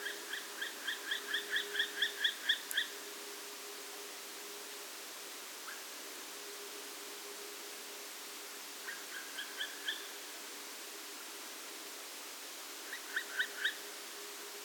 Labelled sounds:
Northern Hawk-Owl (Surnia ulula)